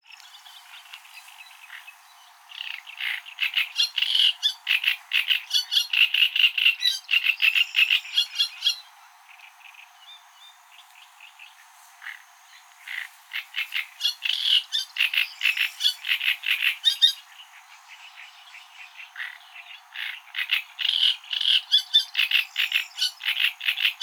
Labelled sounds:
Great Reed Warbler (Acrocephalus arundinaceus)
- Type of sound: song
- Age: adult
- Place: Sarıçay, Merkez, Çanakkale, Turkey
- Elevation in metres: 10
- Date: 2020-06-01 20:16